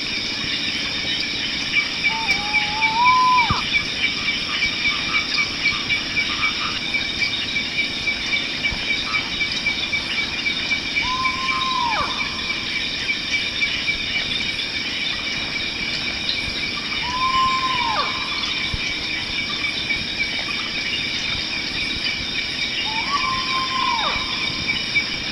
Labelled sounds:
Spot-bellied Eagle-Owl (Bubo nipalensis)
- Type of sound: call